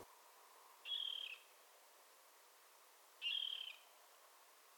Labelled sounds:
Water Rail (Rallus aquaticus)
- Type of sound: nocturnal flight call
- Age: adult
- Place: Ireland, Cork, County Cork
- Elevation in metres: 160
- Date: 2020-05-08 11:30